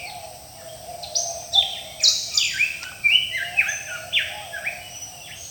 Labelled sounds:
White-gaped Honeyeater (Stomiopera unicolor)
- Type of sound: song
- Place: Fogg Dam, Litchfield Municipality, Northern Territory, Australia
- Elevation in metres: 10
- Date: 2021-05-02 07:57